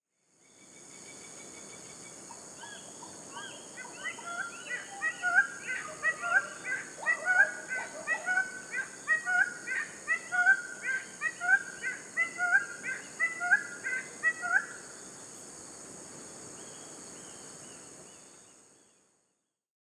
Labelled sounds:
Hornbill Friarbird (Philemon yorki)
- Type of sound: song
- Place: Bramston Beach, Cairns Regional, Queensland, Australia
- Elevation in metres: 0
- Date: 2020-01-22 08:00